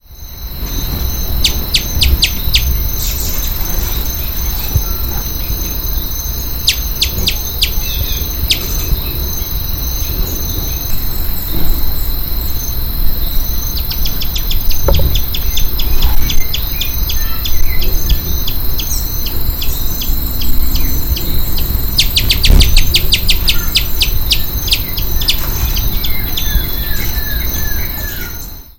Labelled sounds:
Sombre Hummingbird (Eupetomena cirrochloris)
- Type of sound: call
- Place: RPPN Serra Bonita, Camacan, Bahia., Brazil
- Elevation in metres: 850
- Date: 2013-03-24 17:30
- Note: The bird was calling in the bush nearby the hummingbird feeders set in the garden of the HQ